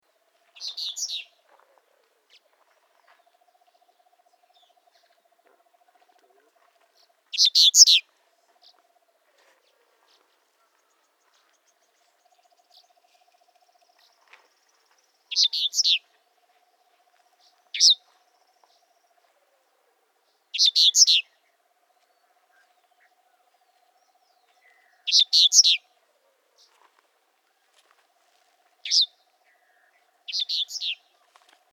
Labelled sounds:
Parrot-billed Seedeater (Sporophila peruviana)
- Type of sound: song
- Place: Chao, Trujillo, Peru
- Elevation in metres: 300
- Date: 2010-01-11 18:30